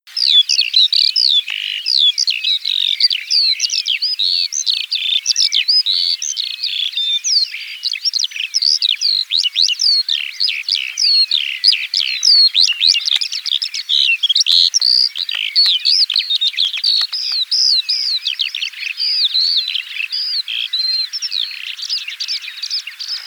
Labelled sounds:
Eurasian Skylark (Alauda arvensis)
- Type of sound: call, song
- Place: Mousseaux-sur-Seine, Yvelines, Île-de-France, France
- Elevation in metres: 40
- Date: 2017-04-02 09:00